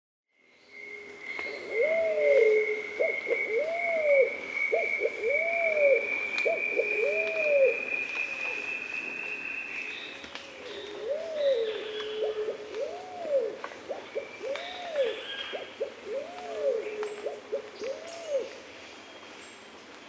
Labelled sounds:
Pale-vented Pigeon (Patagioenas cayennensis)
- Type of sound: call, song
- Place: Parque Natural Augusto Rushi, São José dos Campos, SP, Brazil
- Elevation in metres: 750
- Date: 2016-08-05 08:30